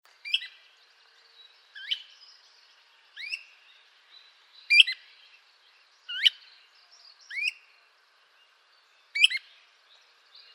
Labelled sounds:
Nutting's Flycatcher (Myiarchus nuttingi)
- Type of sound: dawn song
- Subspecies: inquietus
- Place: Presa Chiculi, Rio Yaqui, Sonora, Mexico
- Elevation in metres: 40
- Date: 2018-05-09 05:19
- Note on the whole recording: third of three recordings of this individual; from low inside short TDF on a rocky slope; same bird as prior recordings; song is ventriloqual, sounding to two of us as though possibly even a duet, with notes coming from different places, but listening to it this way sounds very normal, which I am sure it is; bad vehicle at 2:30; interval shortened at 6:24, at the end of which it took off, probably done with dawn song